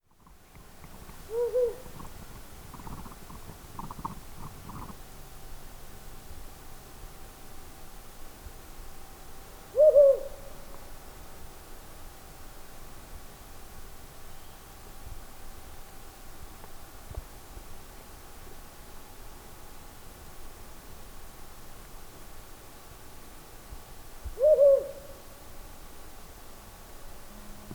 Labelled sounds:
Himalayan Owl (Strix nivicolum)
- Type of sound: song
- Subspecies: yamadae
- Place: Alishan National Forest Recreation Area, Chiayi County, Taiwan Province, Taiwan
- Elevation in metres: 2300
- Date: 2017-03-05 22:30